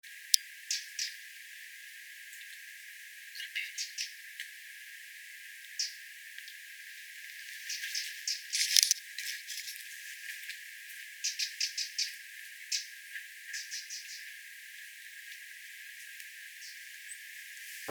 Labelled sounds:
Eurasian Wren (Troglodytes troglodytes)
- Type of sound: alarm call
- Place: Elbrusskiy rayon, Kabardino-Balkarskaya Republits, Russian Federation
- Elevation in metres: 2300
- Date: 2016-10-11 13:30